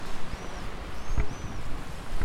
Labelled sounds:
Common Swift (Apus apus)
- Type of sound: call
- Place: Tarragonès (near Salou), Tarragona, Catalunya, Spain
- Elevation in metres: 20
- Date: 2020-06-19 10:00